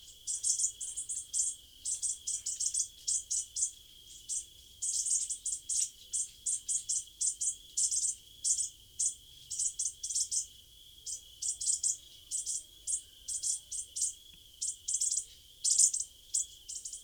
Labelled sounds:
American Bushtit (Psaltriparus minimus)
- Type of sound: call
- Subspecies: melanotis
- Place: San Agustín Etla, Oaxaca, Mexico
- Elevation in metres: 1800
- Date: 2020-07-18 07:30